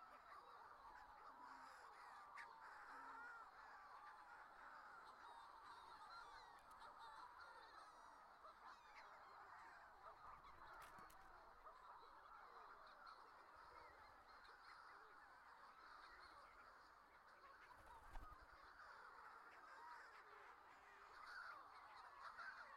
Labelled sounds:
Manx Shearwater (Puffinus puffinus)